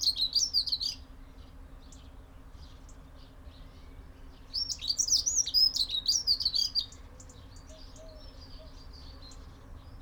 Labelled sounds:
Dunnock (Prunella modularis)
- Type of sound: song